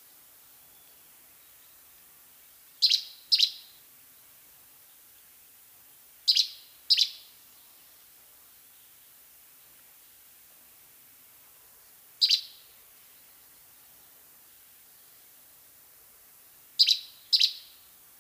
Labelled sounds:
American Grey Flycatcher (Empidonax wrightii)
- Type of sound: song